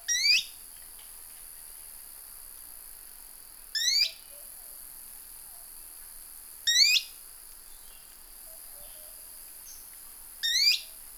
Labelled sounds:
Jet Manakin (Chloropipo unicolor)
- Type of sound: call